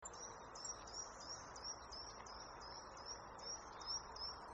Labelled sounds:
Short-toed Treecreeper (Certhia brachydactyla)
- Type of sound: call
- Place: Margem do Rio Minho, Vila Nova de Cerveira, Viana do Castelo, Portugal
- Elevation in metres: 0
- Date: 2019-02-02 12:49